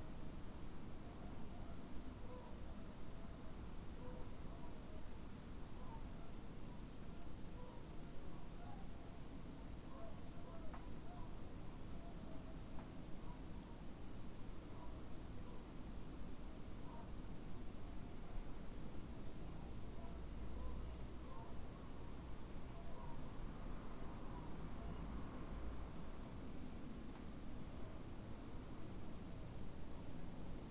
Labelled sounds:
Whooper Swan (Cygnus cygnus)